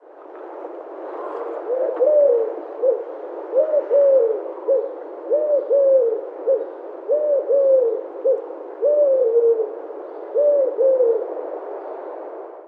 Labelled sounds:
Eurasian Collared Dove (Streptopelia decaocto)
- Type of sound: song
- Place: Konstanz-Litzelstetten, KN, Baden-Württemberg, Germany
- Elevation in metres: 460
- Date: 2015-01-11 09:30